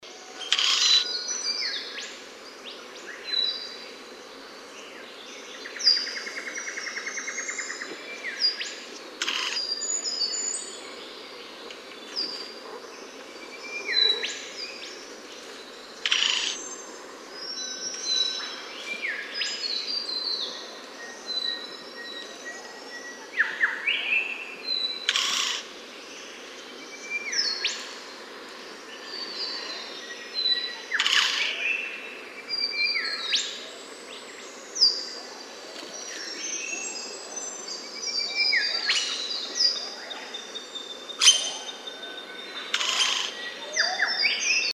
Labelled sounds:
Regent Bowerbird (Sericulus chrysocephalus)
- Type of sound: song
- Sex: male
- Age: adult
- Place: Whian Whian, Lismore City Council, New South Wales, Australia
- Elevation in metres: 360
- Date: 2016-11-12 14:30
- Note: Bird calling at low volume whilst feeding